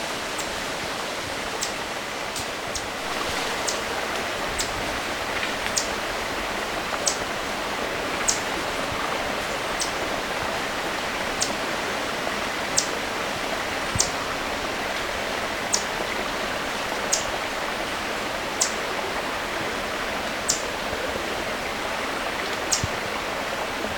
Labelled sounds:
Outcrop Sabrewing (Campylopterus calcirupicola)
- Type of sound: call
- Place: Lapa Grande State Park, Montes Claros, Minas Gerais, Brazil
- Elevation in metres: 850
- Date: 2018-11-28 12:30
- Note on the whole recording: One bird calling near an unoccupied nest, about 5m above a stream